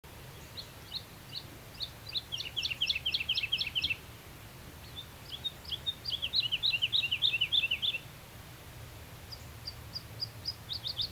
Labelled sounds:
Woodlark (Lullula arborea)
- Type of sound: song
- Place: Vermiosa, Figueira de Castelo Rodrigo, Guarda, Portugal
- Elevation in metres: 700
- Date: 2018-10-07 07:30